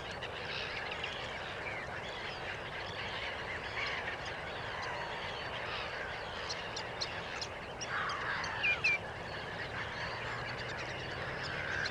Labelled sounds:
Common Greenshank (Tringa nebularia)